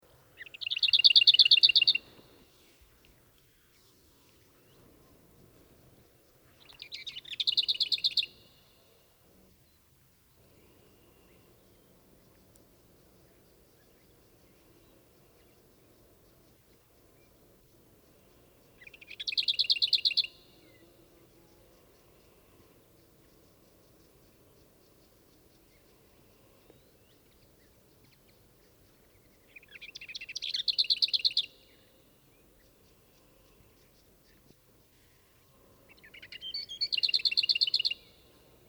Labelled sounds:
Lesser Whitethroat (Curruca curruca)
- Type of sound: song
- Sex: male
- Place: Helgøya, Ringsaker, Hedmark, Norway
- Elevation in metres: 280
- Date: 2021-05-21 15:37